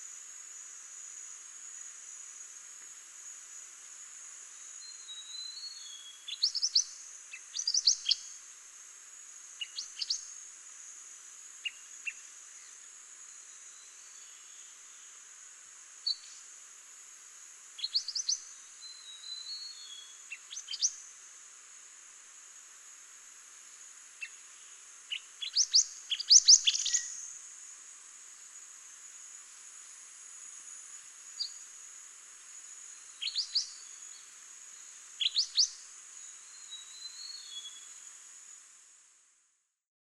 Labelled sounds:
Scarlet Minivet (Pericrocotus speciosus)
- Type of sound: call